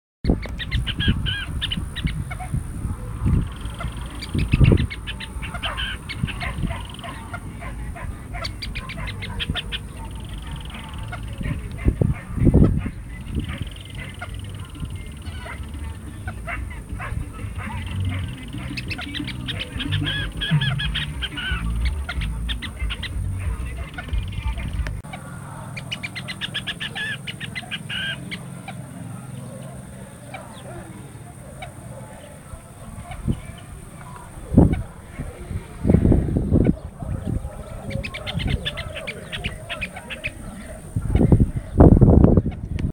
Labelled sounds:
Rufous-sided Crake (Laterallus melanophaius)
- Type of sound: song
- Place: Lagoa do finado Armando Machado, localizada entre o Alto Humaitá e Alto Fonseca no centro de Pão de Açúcar -Alagoas-Brasil., Brazil
- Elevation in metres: 80
- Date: 2012-08-22 14:04
- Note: Gravei o som desse pássaro na lagoa do Finado Armando Machado